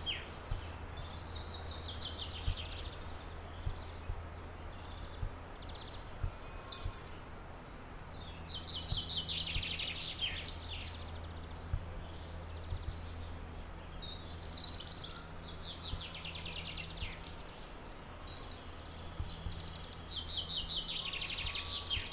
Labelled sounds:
Common Chaffinch (Fringilla coelebs)